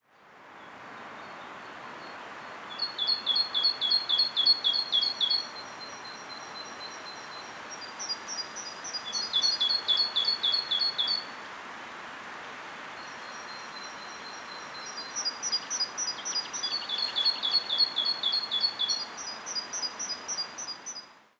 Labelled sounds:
Great Tit (Parus major)
- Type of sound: song
- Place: Aubagne, Bouches-du-Rhône, Provence-Alpes-Côte d'Azur, France
- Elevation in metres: 100
- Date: 2017-04-25 08:00